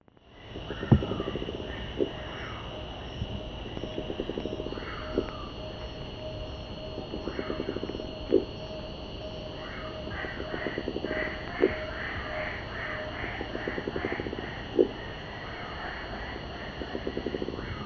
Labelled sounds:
Crested Owl (Lophostrix cristata)
- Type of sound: song
- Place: Madre de Dios, CICRA-Los Amigos Research Station, Peru
- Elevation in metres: 280
- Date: 2010-08-25
- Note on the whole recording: upperstory of lowland tropical forest edge; Field Number: JRS 176